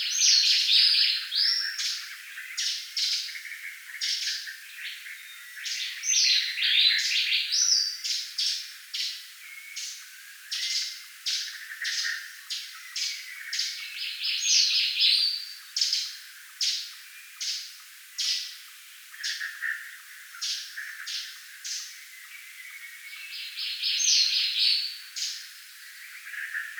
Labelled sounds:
Evergreen Forest Warbler (Bradypterus lopezi)
- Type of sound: call